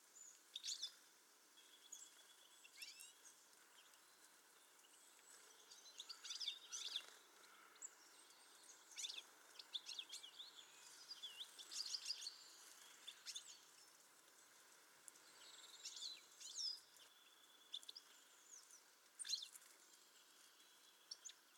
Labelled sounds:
European Goldfinch (Carduelis carduelis)
- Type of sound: call
- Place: Raizeux, Yvelines, Île-de-France, France
- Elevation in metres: 130
- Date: 2021-02-04 13:00